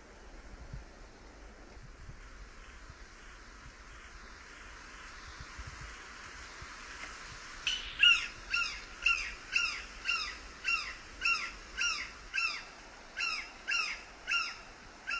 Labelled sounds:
Azure Jay (Cyanocorax caeruleus)
- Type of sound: call